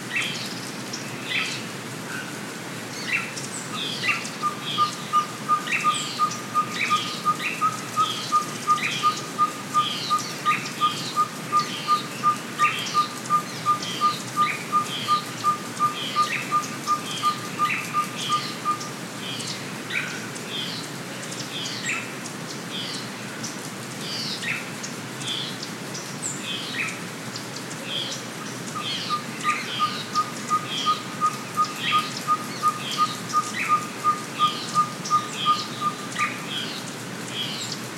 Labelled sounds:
Ferruginous Pygmy Owl (Glaucidium brasilianum)
- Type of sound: song